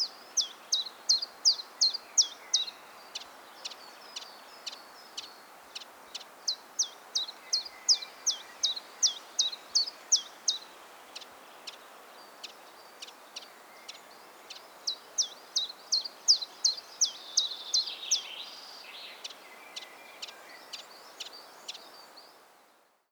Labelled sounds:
Common Chiffchaff (Phylloscopus collybita)
- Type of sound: song